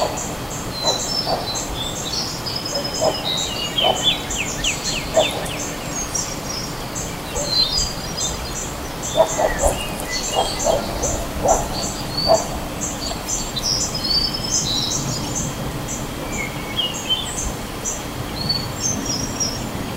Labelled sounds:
Hermit Thrush (Catharus guttatus)
- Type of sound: song